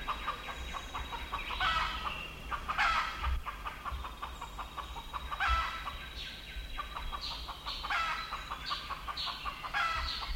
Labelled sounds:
Red Junglefowl (Gallus gallus)
- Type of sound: call